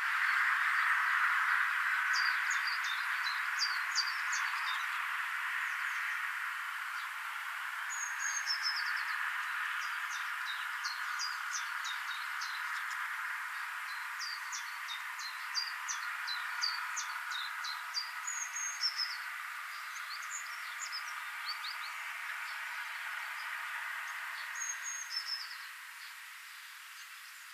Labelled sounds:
Eurasian Blue Tit (Cyanistes caeruleus)
- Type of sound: call